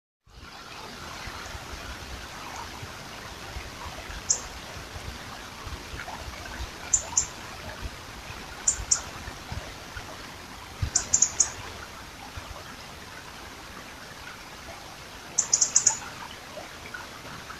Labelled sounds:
European Robin (Erithacus rubecula)
- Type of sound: call
- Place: Lippitte, Strelcha, Pazardzhik Province, Bulgaria
- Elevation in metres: 480
- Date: 2015-09-06 19:36